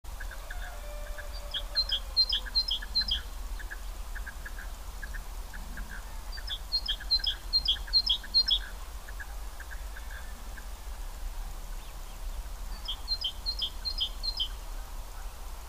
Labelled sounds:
Great Tit (Parus major)
- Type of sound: song
- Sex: male
- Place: espartinas, sevilla, andalucía, Spain
- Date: 2017-01-20